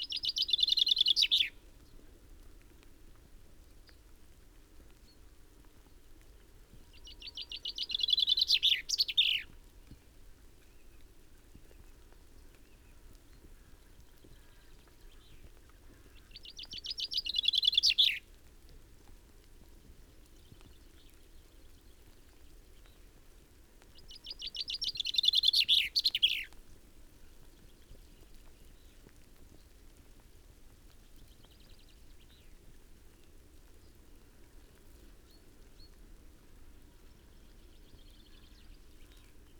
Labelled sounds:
Common Chaffinch (Fringilla coelebs)
- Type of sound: song